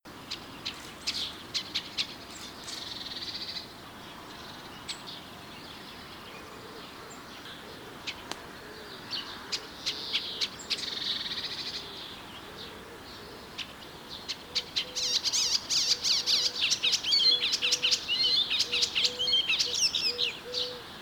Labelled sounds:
Icterine Warbler (Hippolais icterina)
- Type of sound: song
- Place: Gedser, Danmarksgade, Denmark
- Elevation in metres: 8
- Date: 2017-05-26 06:39
- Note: Volume increase applied. Some shortening of intervals made. Audition used